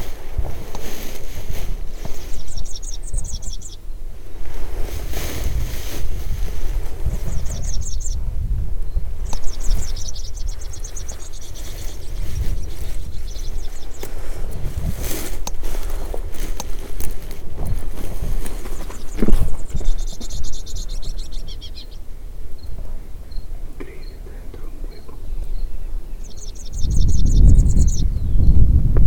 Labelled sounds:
Greater Yellow Finch (Sicalis auriventris)
- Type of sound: song